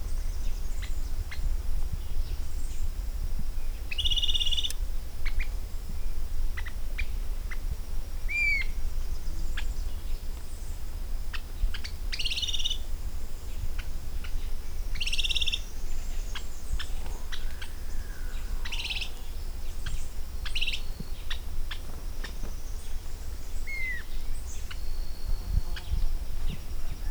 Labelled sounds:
Western Fire-eye (Pyriglena maura)
- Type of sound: call
- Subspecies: pacifica
- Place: Distrito Metropolitano de Quito, Pichincha, Parroquia Nanegalito, Nueva Granada, Hacienda Los Yumbos, Ecuador
- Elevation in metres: 1600
- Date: 2023-10-01 08:53